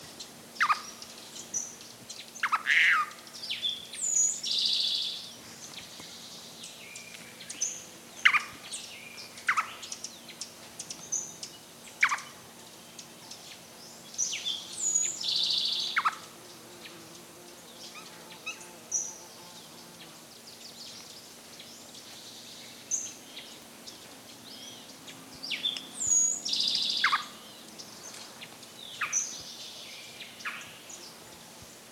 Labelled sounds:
Blue Mockingbird (Melanotis caerulescens)
- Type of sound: song
- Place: Floripondio road, Volcan de Nieve, Jalisco 2400 -, Mexico
- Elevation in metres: 2600
- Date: 2002-03-25 07:30